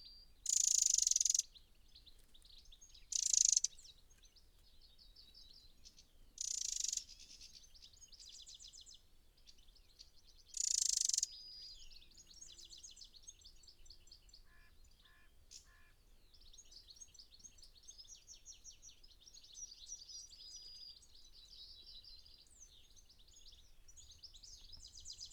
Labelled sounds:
Eurasian Wren (Troglodytes troglodytes)
- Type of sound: call